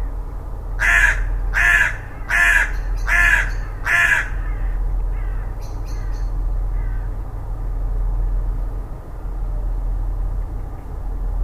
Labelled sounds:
Carrion Crow (Corvus corone)
- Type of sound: call